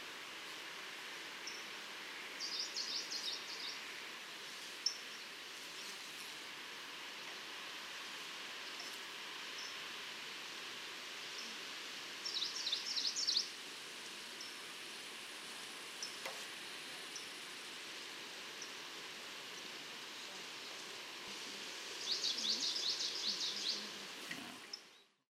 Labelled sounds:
Greenish Warbler (Phylloscopus trochiloides)
- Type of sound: song